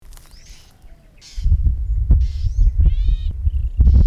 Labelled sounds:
Black Drongo (Dicrurus macrocercus)
- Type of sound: alarm call
- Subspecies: javanus
- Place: Serangan island (center), Bali, Indonesia
- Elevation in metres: 10
- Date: 2013-10-16 10:30
- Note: alarm call during take off from a small tree near a dry grassland area ; windy day (wind sound interference)